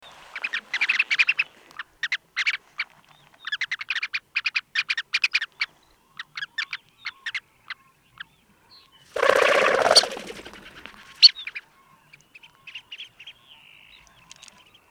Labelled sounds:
Red Phalarope (Phalaropus fulicarius)
- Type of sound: call
- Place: Freshwater Lake, Barrow, North Slope Borough, Alaska, United States
- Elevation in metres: 10
- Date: 2013-06-13 01:00
- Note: natural vocalizations; calls from a pair of birds, and then wing whirr in a short display from the female of the pair. The birds were at the edge of a small tundra pool surrounded by very wet tundra